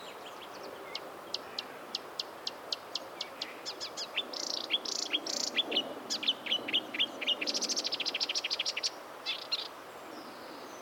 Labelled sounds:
Marsh Warbler (Acrocephalus palustris)
- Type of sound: song